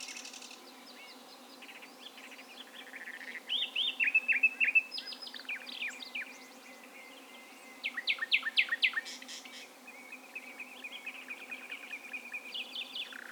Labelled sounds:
Common Nightingale (Luscinia megarhynchos)
- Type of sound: song